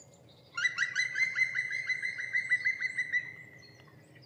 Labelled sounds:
Black Woodpecker (Dryocopus martius)
- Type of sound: call
- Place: Oder-Spree (near Storkow (Mark)), Brandenburg, Germany
- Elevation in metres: 40
- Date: 2021-03-09 06:52